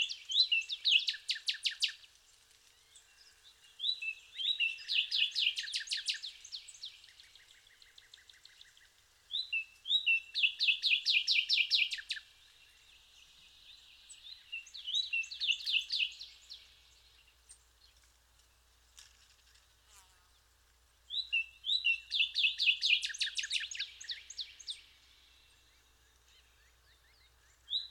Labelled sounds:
Northern Cardinal (Cardinalis cardinalis)
- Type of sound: song